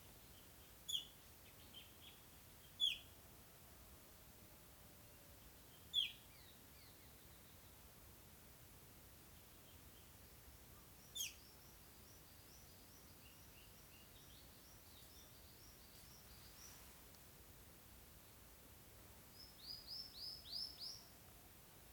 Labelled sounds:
Bianchi's Warbler (Phylloscopus valentini)
- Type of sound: call
- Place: Mangba, Puer, Yunnan, China
- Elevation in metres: 950
- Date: 2024-01-08 09:30